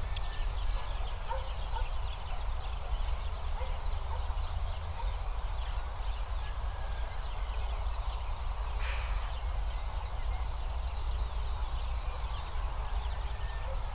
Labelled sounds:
Great Tit (Parus major)
- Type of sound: song